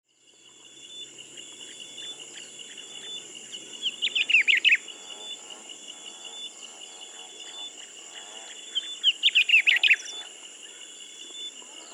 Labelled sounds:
Whistling Cisticola (Cisticola lateralis)
- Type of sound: song
- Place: Nsuta Forest, Ghana
- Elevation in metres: 60
- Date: 2017-11-06 17:12